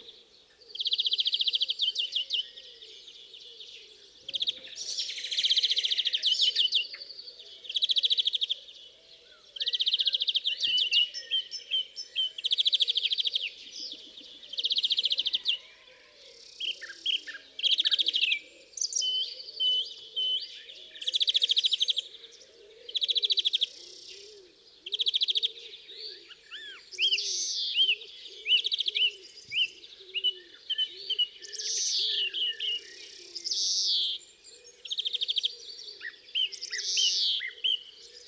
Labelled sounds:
European Greenfinch (Chloris chloris)